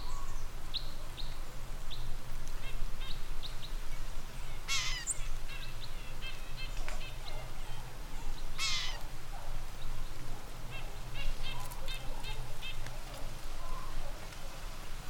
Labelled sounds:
House Wren (Troglodytes aedon)